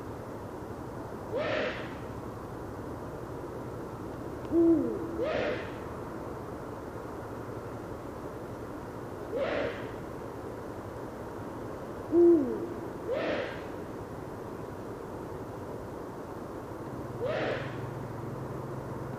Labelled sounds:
Eurasian Eagle-Owl (Bubo bubo)